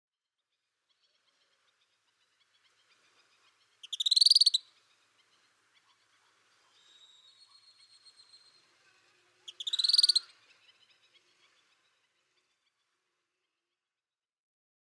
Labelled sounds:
Tropical Kingbird (Tyrannus melancholicus)
- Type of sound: song
- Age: adult
- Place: Pesqueria Puerto Paloma, San Pedro Tapanatepec, Oaxaca, Mexico
- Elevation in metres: 0
- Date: 2013-08-09 14:30